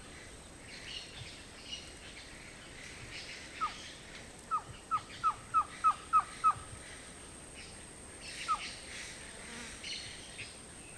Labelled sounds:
Green-backed Trogon (Trogon viridis)